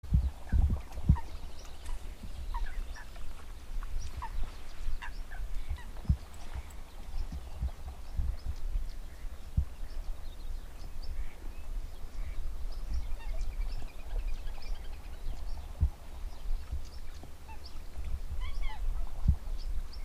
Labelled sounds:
Eurasian Coot (Fulica atra)
- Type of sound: call
- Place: complejo endorréico de las cabezas de san juan, sevilla, andalucía, Spain
- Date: 2014-04-12